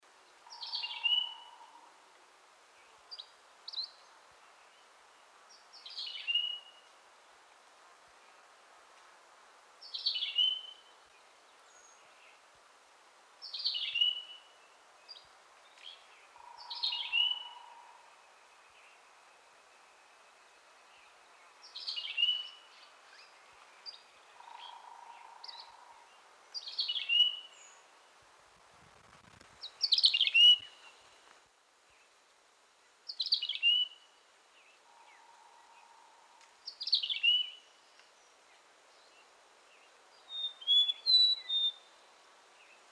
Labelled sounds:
Mountain Chickadee (Poecile gambeli)
- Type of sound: call, song
- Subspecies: baileyae
- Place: Middle Peak, San Diego, California, United States
- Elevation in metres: 1700
- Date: 1998-05-19